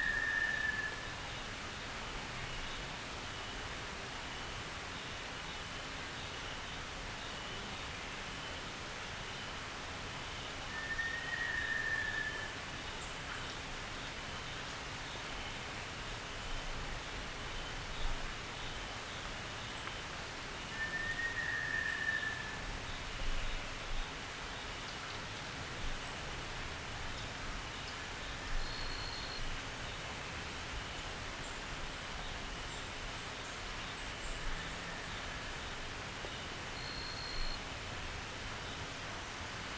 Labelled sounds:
Little Tinamou (Crypturellus soui)
- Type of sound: song